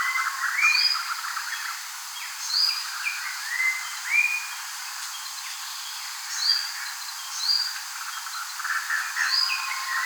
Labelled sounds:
Tanzanian Illadopsis (Illadopsis distans)
- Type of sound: song